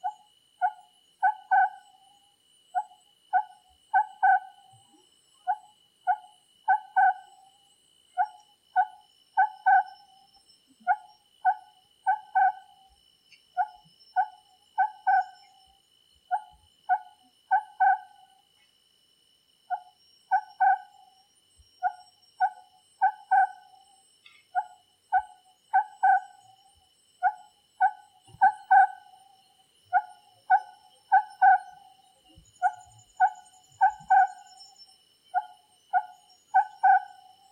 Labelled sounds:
Oriental Scops Owl (Otus sunia)
- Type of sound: song